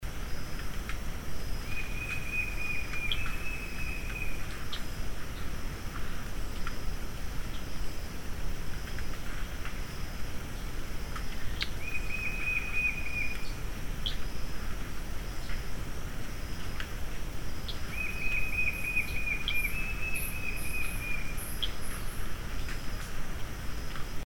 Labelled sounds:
White-shouldered Fire-eye (Pyriglena leucoptera)
- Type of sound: Song
- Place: Praia do Felix, Ubatuba, Sao Paulo, Brazil
- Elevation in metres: 2
- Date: 2004-02-16 06:12